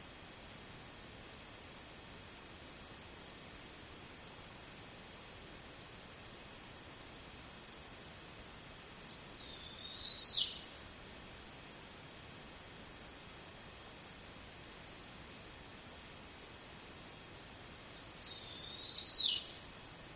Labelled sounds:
Sunda Bush Warbler (Horornis vulcanius)
- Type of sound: song